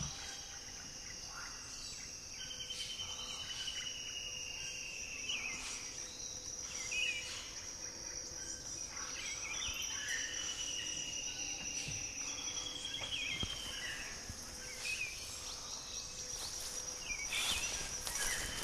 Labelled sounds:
Buff-throated Saltator (Saltator maximus)
- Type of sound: song